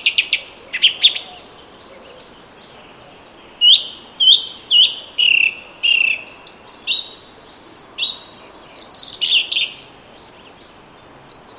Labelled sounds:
Song Thrush (Turdus philomelos)
- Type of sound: song